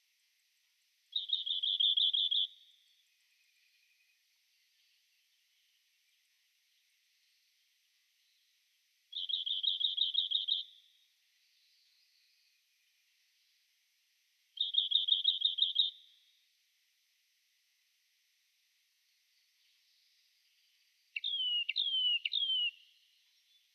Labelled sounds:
Rock Wren (Salpinctes obsoletus)
- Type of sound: song